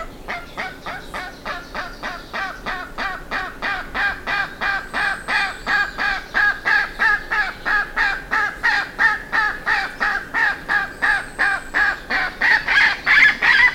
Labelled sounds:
Andean Guan (Penelope montagnii)
- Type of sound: call